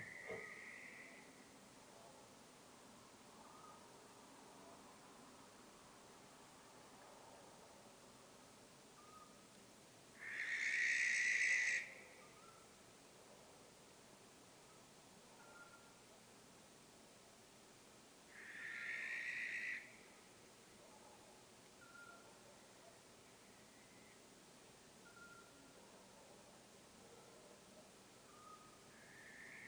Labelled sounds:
Western Barn Owl (Tyto alba)
- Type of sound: call